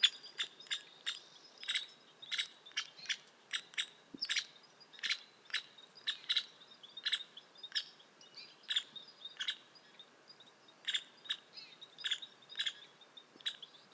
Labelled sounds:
Nuttall's Woodpecker (Dryobates nuttallii)
- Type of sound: call